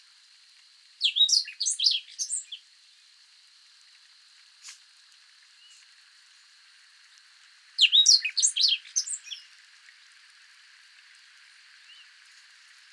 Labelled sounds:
Orange-billed Nightingale-Thrush (Catharus aurantiirostris)
- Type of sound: song
- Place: San Pablo Etla, San Pablo Etla, Oaxaca, Mexico
- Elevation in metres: 1700
- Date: 2021-10-23 09:00